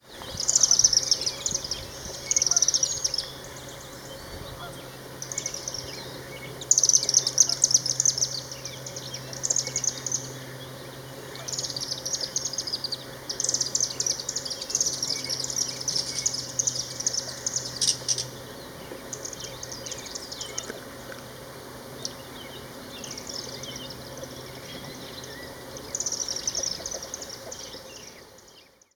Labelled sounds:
Chimney Swift (Chaetura pelagica)
- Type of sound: flight call
- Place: Green Lane Park, Montgomery County, Pennsylvania, United States
- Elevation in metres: 90
- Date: 2017-05-22 20:00